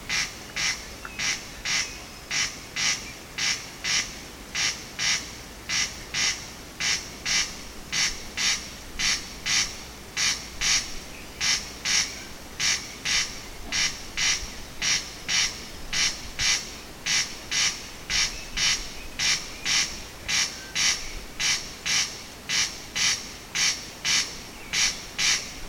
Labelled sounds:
Corn Crake (Crex crex)
- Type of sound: song
- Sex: male
- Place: Gmina Dźwierzuty (near Sąpłaty), szczycieński, warmińsko-mazurskie, Poland
- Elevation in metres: 160
- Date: 2017-06-28 19:00